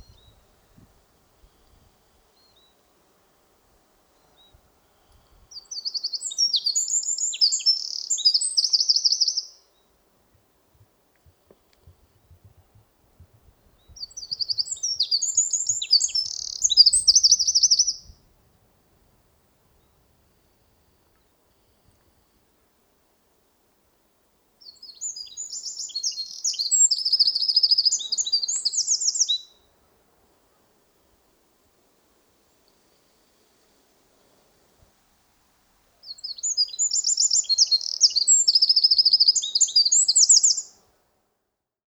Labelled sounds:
Eurasian Wren (Troglodytes troglodytes)
- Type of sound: song